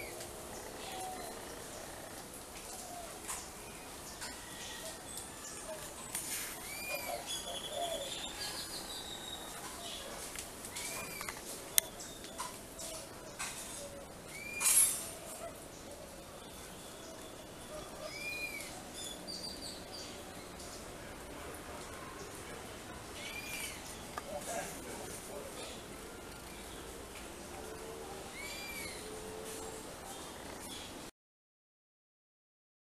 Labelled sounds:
Dusky-capped Flycatcher (Myiarchus tuberculifer)
- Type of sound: call